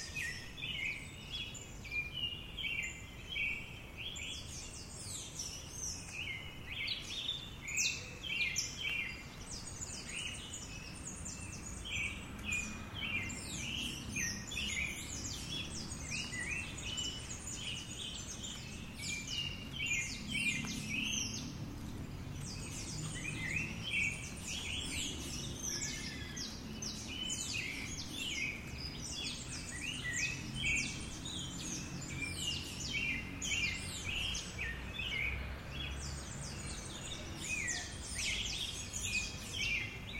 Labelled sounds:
Black-billed Thrush (Turdus ignobilis)
- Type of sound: dawn song